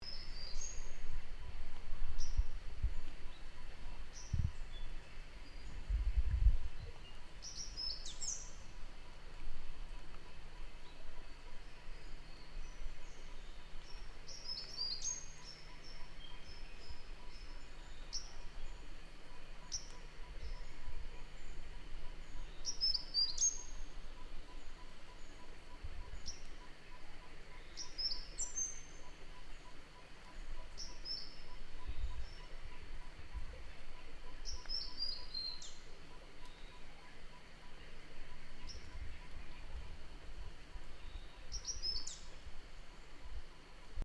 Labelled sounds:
White-bellied Crested Flycatcher (Elminia albiventris)
- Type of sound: call, song
- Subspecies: albiventris
- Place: BBPP Field Station, Moka, Bioko Sur, Equatorial Guinea
- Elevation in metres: 1400
- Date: 2013-11-20 14:30
- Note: The bird was first heard and then seen singing and sporadically foraging approximately three meters above the ground in closed canopy riparian forest. The forest is a fragment within agricultural land and adjacent to large expanses of montane forest. This recording is edited for time, but has not been altered in any other way